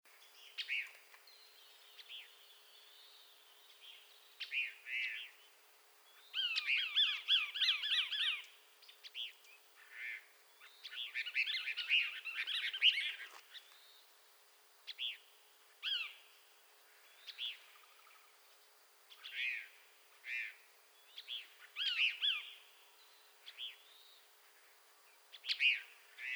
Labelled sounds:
Cassin's Kingbird (Tyrannus vociferans)
- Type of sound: call, interaction calls
- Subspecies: vociferans
- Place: Silver Creek, Cave Creek Canyon, Cochise County, Arizona, United States
- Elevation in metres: 1500
- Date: 2010-08-03 07:25